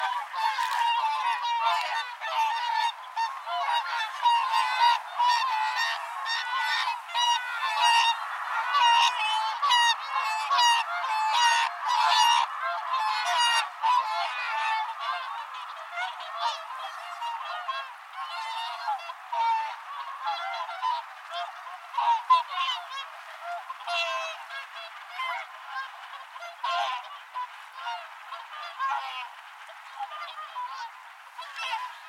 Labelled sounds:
Whooper Swan (Cygnus cygnus)
- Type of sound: call
- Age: adult
- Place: Austurland, Iceland
- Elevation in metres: 0
- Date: 2020-07-18 15:45
- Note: Part of a group of approx. 7000(!)